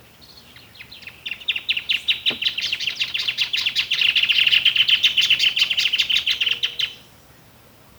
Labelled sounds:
Band-tailed Hornero (Furnarius figulus)
- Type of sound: duet, song
- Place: Rio João Mendes, Niterói, Rio de Janeiro, Brazil
- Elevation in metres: 0
- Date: 2021-05-02 08:50